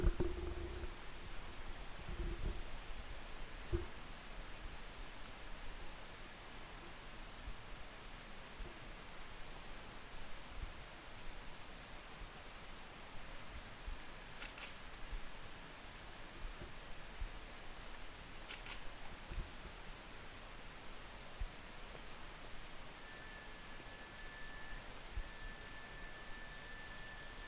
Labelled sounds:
Pale-bellied Hermit (Phaethornis anthophilus)
- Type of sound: call
- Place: Distracción, La Guajira, Colombia
- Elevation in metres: 500
- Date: 2016-07-02 10:30
- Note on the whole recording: A single individual perched on a small tree. Recording ditance was 3 meters